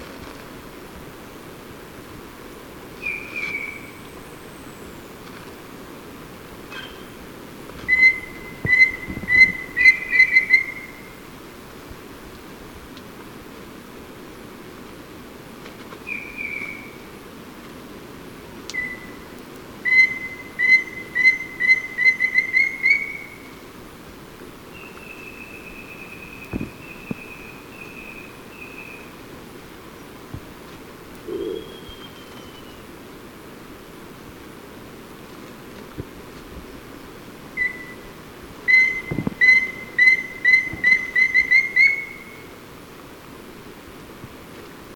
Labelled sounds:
Chestnut-naped Antpitta (Grallaria nuchalis)